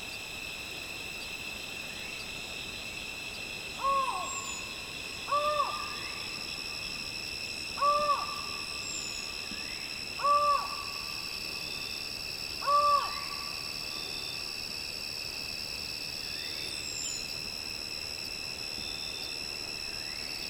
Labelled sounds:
Collared Forest Falcon (Micrastur semitorquatus)
- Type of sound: song